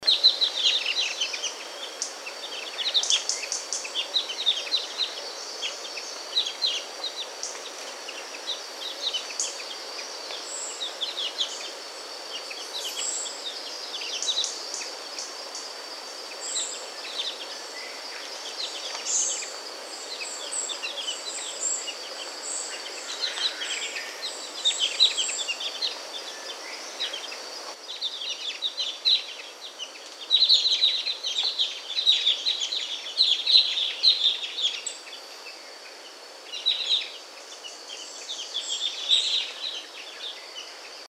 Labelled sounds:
Guadalcanal White-eye (Zosterops oblitus)
- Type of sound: call
- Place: Chupukama Ridge Guadalcanal 1320m, Solomon Islands
- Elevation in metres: 1320
- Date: 2015-09-15 08:29